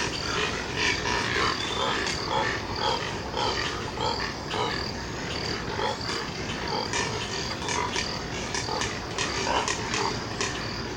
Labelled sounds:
Neotropic Cormorant (Nannopterum brasilianum)
- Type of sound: song